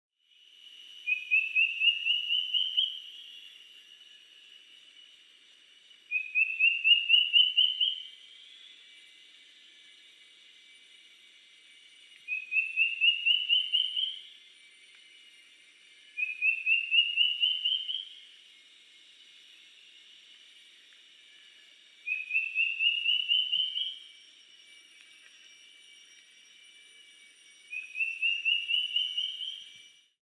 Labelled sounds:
Square-tailed Drongo-Cuckoo (Surniculus lugubris)
- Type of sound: song
- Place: Jenut Muda trail. Taman Negara, Pahang, Malaysia
- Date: 2014-05-30 12:00